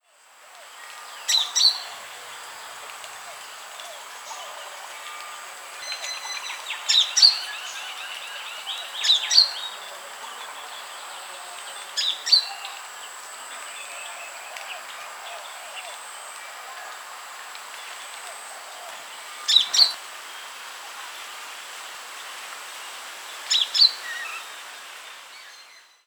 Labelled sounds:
Brown-throated Sunbird (Anthreptes malacensis)
- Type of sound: song
- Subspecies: malacensis
- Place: Thai Samakkhi Village, Amphoe Wang Nam Khiao, Chang Wat Nakhon Ratchasima, Thailand
- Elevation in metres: 440
- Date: 2020-09-05 15:54